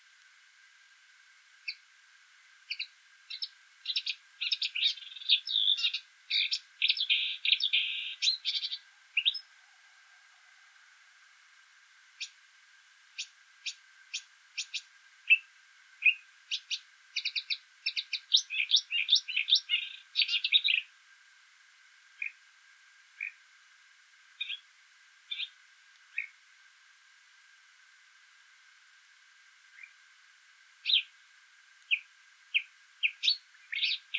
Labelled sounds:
Marsh Warbler (Acrocephalus palustris)
- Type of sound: song